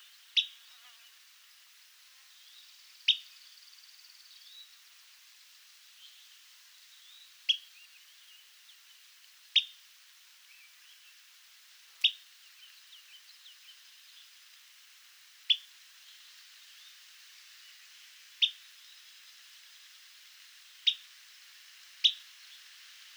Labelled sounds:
Alder Flycatcher (Empidonax alnorum)